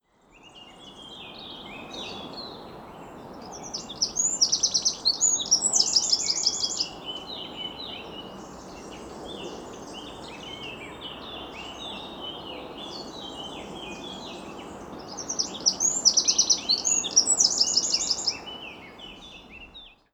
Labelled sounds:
Eurasian Wren (Troglodytes troglodytes)
- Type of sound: song
- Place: Apúlia (near Fão), Esposende, Braga, Portugal
- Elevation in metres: 10
- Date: 2017-07-02 06:30